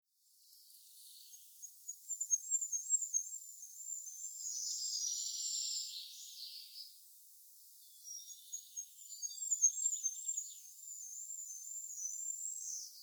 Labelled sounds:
Goldcrest (Regulus regulus)
- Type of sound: song
- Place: Naturpark Stromberg-Heuchelberg, Baden-Württemberg, Germany
- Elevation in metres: 420
- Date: 2014-04-28